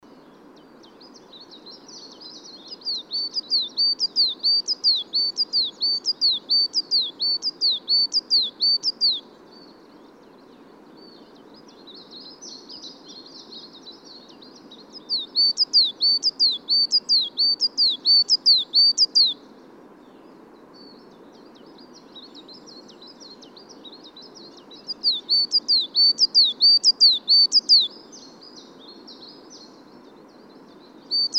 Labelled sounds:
Coal Tit (Periparus ater)
- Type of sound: song
- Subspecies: ater
- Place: Bjelaja Uba, Kazakhstan
- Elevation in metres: 738
- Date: 2011-05-20 05:22